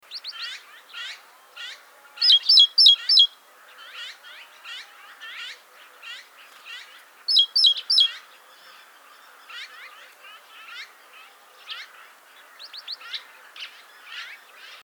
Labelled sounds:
Great Tit (Parus major)
- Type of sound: call
- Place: nr Mongolica Hotel, Songino Khairkhan, Ulaanbaatar, Mongolia
- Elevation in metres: 1200
- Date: 2017-05-24 06:25